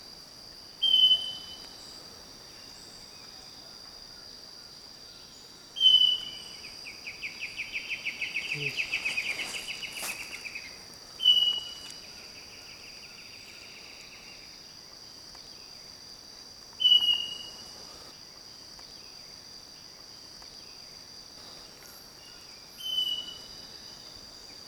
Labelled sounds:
Southern Nightingale-Wren (Microcerculus marginatus)
- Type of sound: song
- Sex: male
- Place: Rio Bigal Biological Reserve, Orellana, Ecuador
- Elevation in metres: 950
- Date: 2021-09-18 9:00